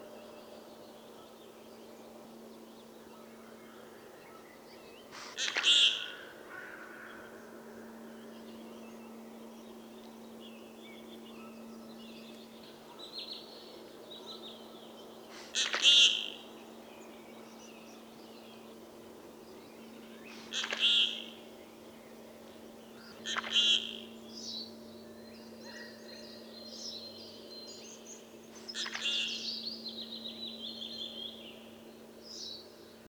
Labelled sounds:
Common Goldeneye (Bucephala clangula)
- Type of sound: song